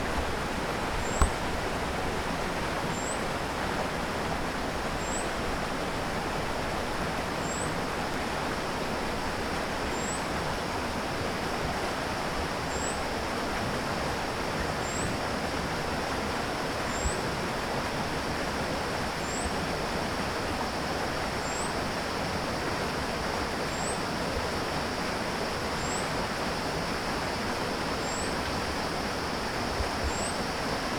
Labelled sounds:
Blood-breasted Flowerpecker (Dicaeum sanguinolentum)
- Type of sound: song
- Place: Gede Pangrango National Park, West Java Province, Java, Indonesia
- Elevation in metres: 1700
- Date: 2019-04-18 13:30
- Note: Following eBird's/MacaulayLibrary recommendation, although less aesthetically pleasing hopefully it has scientific use. No editing except for cutting original call shorter to exclude button pressing noise and normalize/amplify to -3.0dB